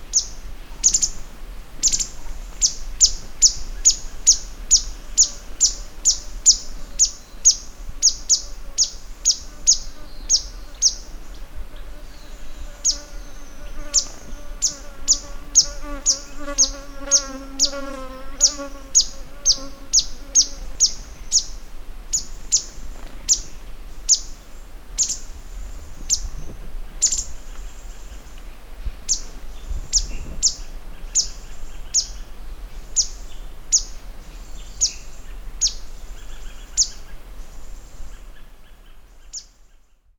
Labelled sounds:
Grey-headed Canary-flycatcher (Culicicapa ceylonensis)
- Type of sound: call